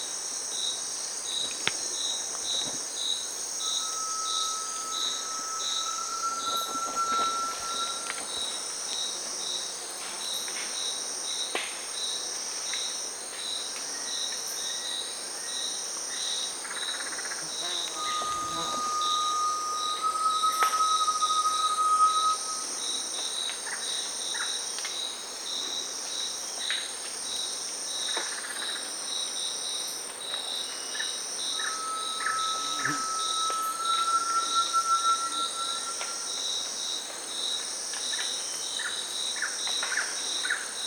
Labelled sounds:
Brazilian Tinamou (Crypturellus strigulosus)
- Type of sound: song
- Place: Concessie Maderera, Nicolas Suarez, Departamento de Pando, Bolivia
- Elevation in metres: 320
- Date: 2021-10-10 18:00
- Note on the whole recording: in tall piso firme forest